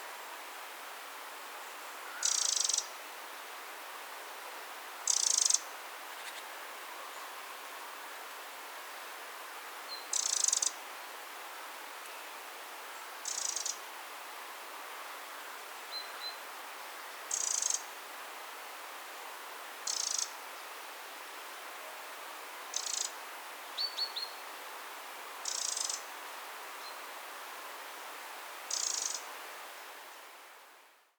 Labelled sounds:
Eurasian Wren (Troglodytes troglodytes)